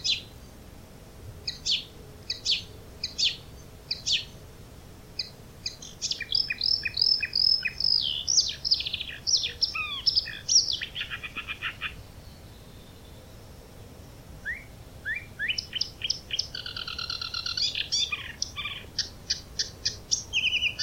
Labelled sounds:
Marsh Warbler (Acrocephalus palustris)
- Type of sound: song